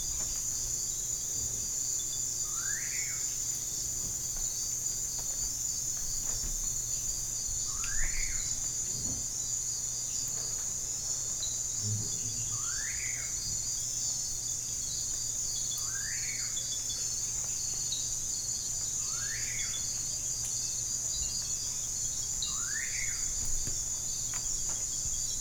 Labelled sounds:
Pauraque (Nyctidromus albicollis)
- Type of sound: song
- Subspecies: albicollis
- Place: Laguna Del Largato, Costa Rica
- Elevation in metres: 50
- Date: 2022-04-13 21:00